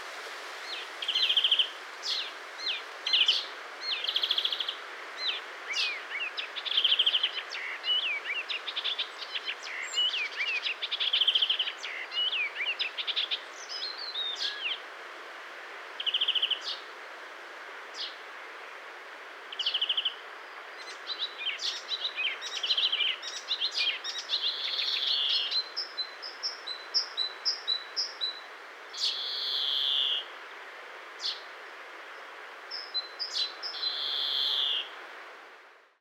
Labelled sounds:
Icterine Warbler (Hippolais icterina)